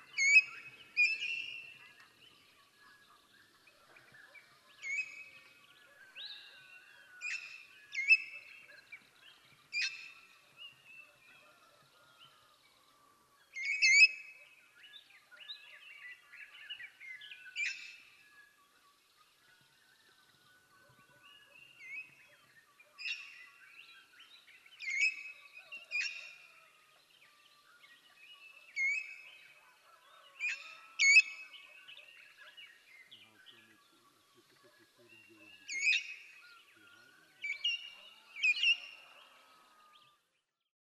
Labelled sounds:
Cape Parrot (Poicephalus robustus)
- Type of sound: call